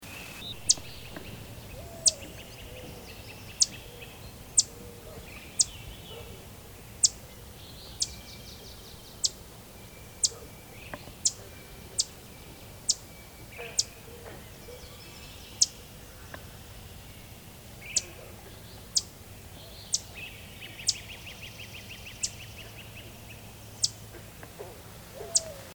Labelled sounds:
American Yellow Warbler (Setophaga aestiva)
- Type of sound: call
- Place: Watts Flats WMA, Town of Harmony (near Panama), Chautauqua County, New York, United States
- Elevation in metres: 440
- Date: 2016-05-22 07:12
- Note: No boost or interval shortening used